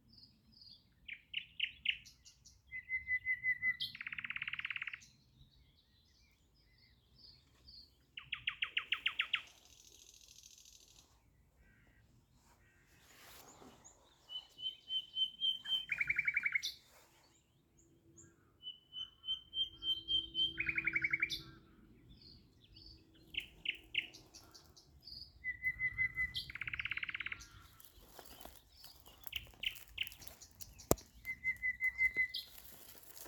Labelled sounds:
Thrush Nightingale (Luscinia luscinia)